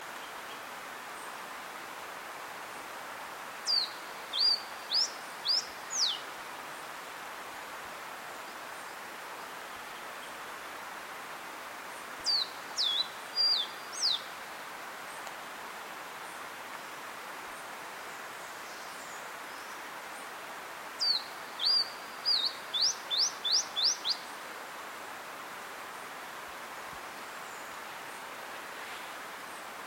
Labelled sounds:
White-rimmed Brushfinch (Atlapetes leucopis)
- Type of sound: dawn song, song
- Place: La Sofia road, Sucumbios, Ecuador
- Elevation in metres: 2400
- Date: 2015-09-27 07:00
- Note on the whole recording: Along a road through temperate forest. An amazing 15 singing birds counted along 3 kilometers of road around dawn! 2-3 birds audible all the time. In the same area as XC283664 but a different individual